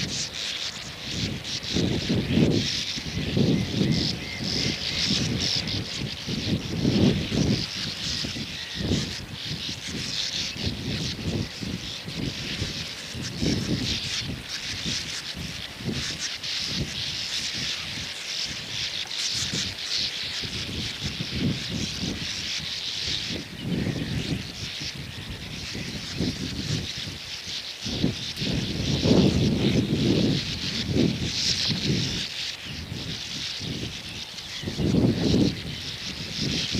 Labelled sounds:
Sand Martin (Riparia riparia)
- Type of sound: call